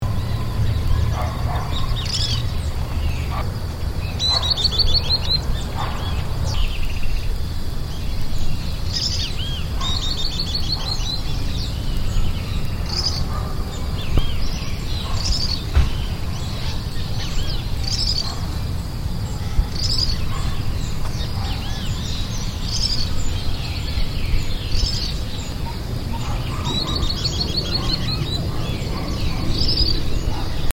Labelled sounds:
Southern Beardless Tyrannulet (Camptostoma obsoletum)
- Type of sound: call, song
- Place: Parque Municipal Nove de Julho, São Paulo, SP, Brazil
- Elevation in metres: 760
- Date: 2009-11-01 07:40